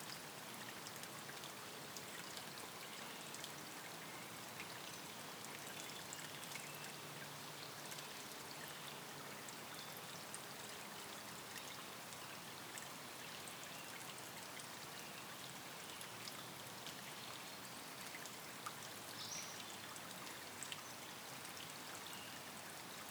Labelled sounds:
Acadian Flycatcher (Empidonax virescens)
- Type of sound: song